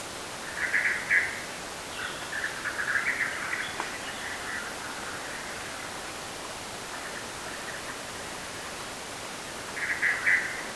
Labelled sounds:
Little Greenbul (Eurillas virens)
- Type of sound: song
- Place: Suni camp, Chita Forest, southern Udzungwa Scarp, Tanzania
- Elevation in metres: 1502
- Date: 2019-07-14 17:43